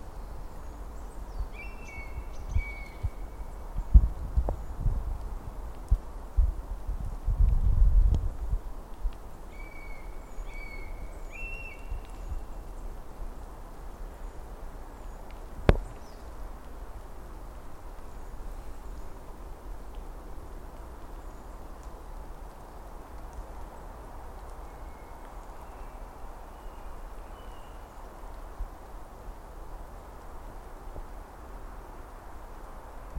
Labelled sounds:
Common Buzzard (Buteo buteo)
- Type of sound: flight call